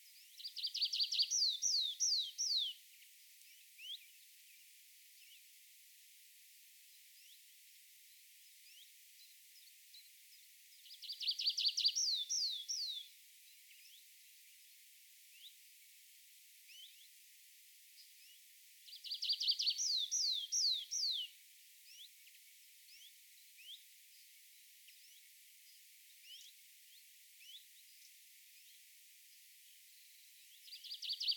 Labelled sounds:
Tree Pipit (Anthus trivialis)